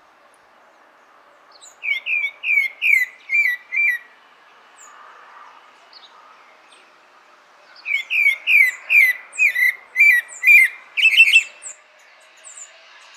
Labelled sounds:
Pale-breasted Thrush (Turdus leucomelas)
- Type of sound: song